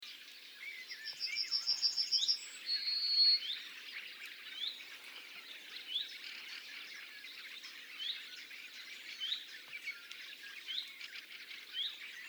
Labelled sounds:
Yellowhammer (Emberiza citrinella)
- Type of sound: song
- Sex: male
- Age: adult
- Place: Helgøya, Ringsaker, Hedmark, Norway
- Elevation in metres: 280
- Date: 2022-04-20 09:44